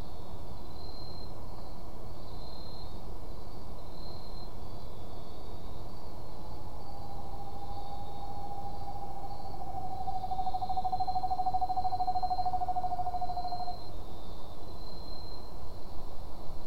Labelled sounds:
Foothill Screech Owl (Megascops roraimae)